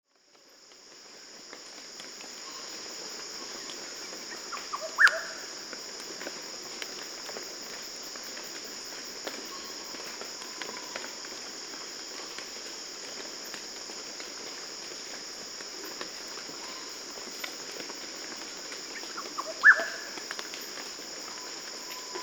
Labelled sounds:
Dusky-brown Oriole (Oriolus phaeochromus)
- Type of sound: song
- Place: Lolobata National Park, Binagara Halmahera, Indonesia
- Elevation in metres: 190
- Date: 2015-01-05 07:03